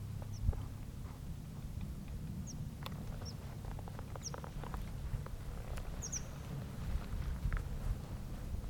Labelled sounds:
Buff-bellied Pipit (Anthus rubescens)
- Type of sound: call
- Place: Lake Skinner County Park, Riverside County, California, United States
- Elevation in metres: 460
- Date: 2016-02-19 15:10
- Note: Recording amplified 2x, spliced